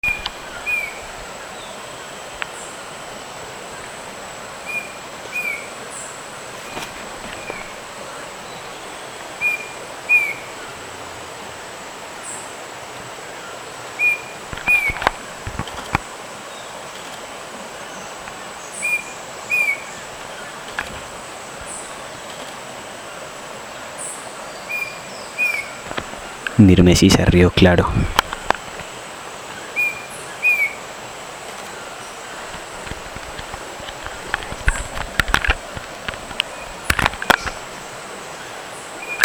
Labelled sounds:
Chestnut-backed Antbird (Poliocrania exsul)
- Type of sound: song
- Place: Rio Claro reserve, San Francisco, Antioquia, Colombia
- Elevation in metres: 320
- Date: 2014-02-23 15:00